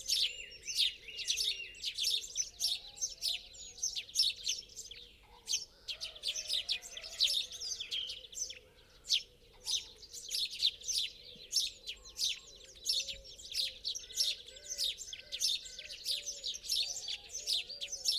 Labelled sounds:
House Sparrow (Passer domesticus)
- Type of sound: call